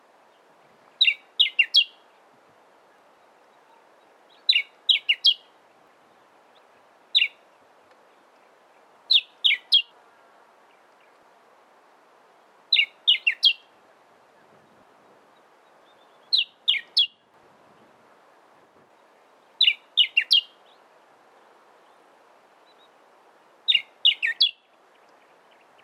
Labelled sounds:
Grey Sunbird (Cyanomitra veroxii)
- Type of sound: song
- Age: adult
- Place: Sunday's River Valley Local Municipality, Western District, Eastern Cape, South Africa
- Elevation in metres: 140
- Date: 2020-11-14 13:30
- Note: Bird singing from a Karoo Boerboon tree (Schotia afra) which was in flower in springtime